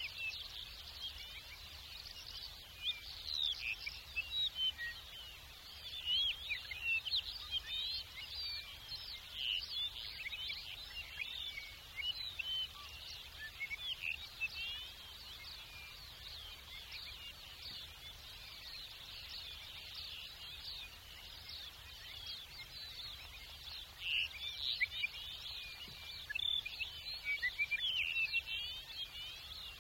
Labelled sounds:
Dupont's Lark (Chersophilus duponti)
- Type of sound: song